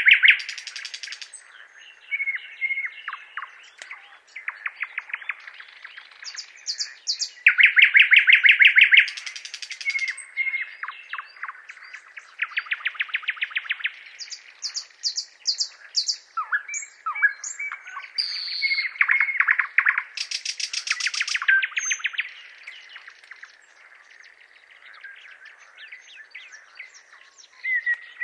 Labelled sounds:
Thrush Nightingale (Luscinia luscinia)
- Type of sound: song